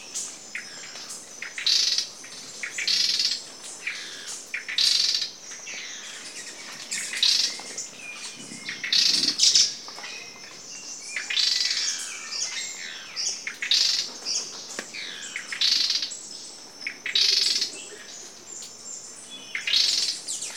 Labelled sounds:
Grey-breasted Wood Wren (Henicorhina leucophrys)
- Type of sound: alarm call
- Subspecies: brunneiceps
- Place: Milpe Garden, Ecuador
- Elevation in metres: 400
- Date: 2017-10-31 11:30